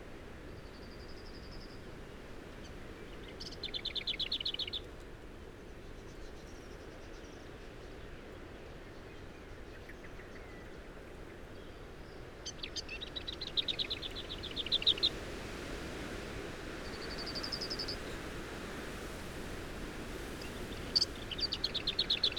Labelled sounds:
Lesser Whitethroat (Curruca curruca)
- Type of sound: song